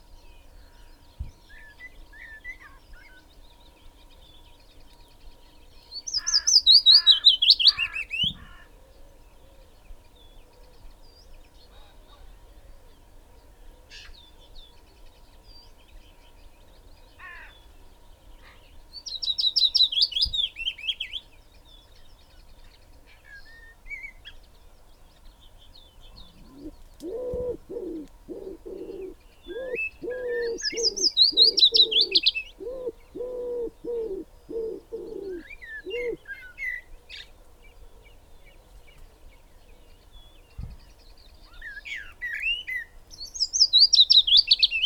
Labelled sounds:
Willow Warbler (Phylloscopus trochilus)
- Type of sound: song